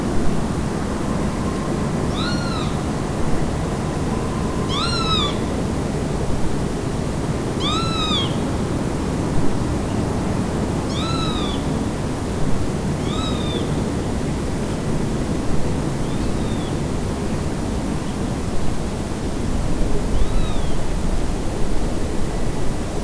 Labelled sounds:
Northern Lapwing (Vanellus vanellus)
- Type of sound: flight call
- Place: Amersfoort, Amersfoort, Utrecht, Netherlands
- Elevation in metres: 10
- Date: 2019-02-16 02:15